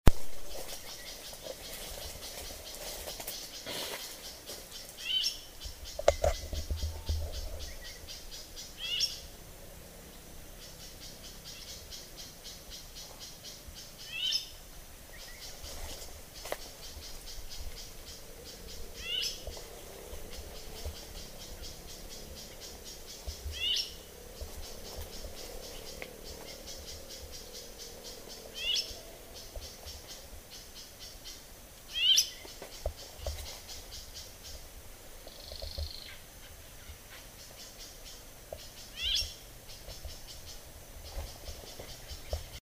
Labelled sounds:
Olive Bulbul (Iole viridescens)
- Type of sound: call
- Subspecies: lekhakuni
- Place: Khao Laem National Park, Tambon Chalae, Amphoe Thong Pha Phum, Chang Wat Kanchanaburi, Thailand
- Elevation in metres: 340
- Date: 2013-01-13 16:00